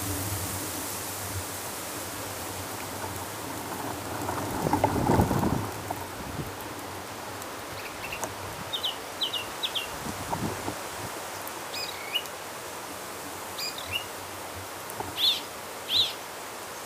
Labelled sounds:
Song Thrush (Turdus philomelos)
- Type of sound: song